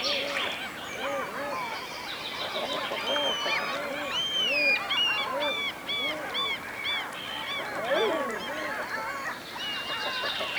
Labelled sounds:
Common Eider (Somateria mollissima)